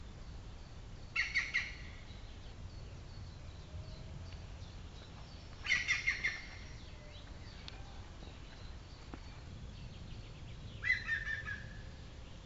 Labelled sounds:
European Green Woodpecker (Picus viridis)
- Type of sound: call
- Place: Region Hannover (near Uetze), Niedersachsen, Germany
- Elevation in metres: 60
- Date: 2021-07-11 13:15
- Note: Mibao V100 16G- recording not modified. Recorded in forest along B188 ("Federal road No. 188") which was not occupied by traffic due to major road works